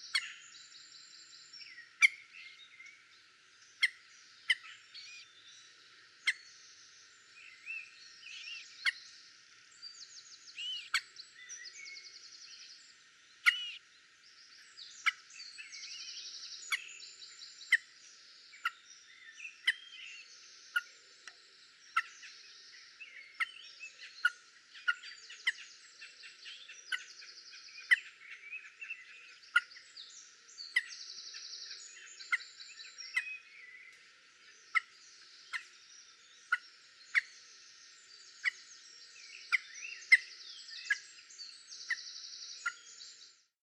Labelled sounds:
Common Moorhen (Gallinula chloropus)
- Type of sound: call